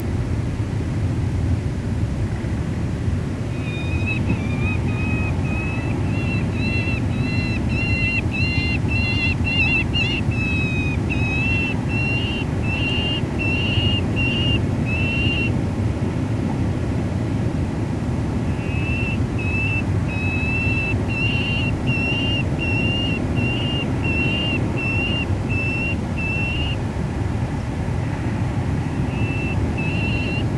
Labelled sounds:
Peregrine Falcon (Falco peregrinus)
- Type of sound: flight call
- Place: Tory Island, County Donegal, County Donegal, Ireland
- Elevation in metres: 10
- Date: 2021-09-06 07:00